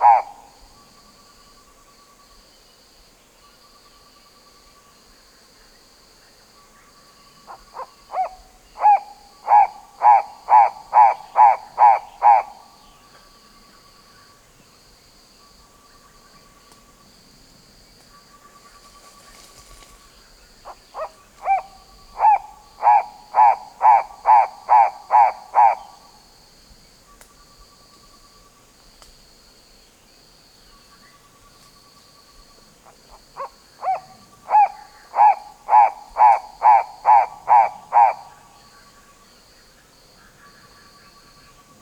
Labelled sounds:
Fischer's Turaco (Tauraco fischeri)
- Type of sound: song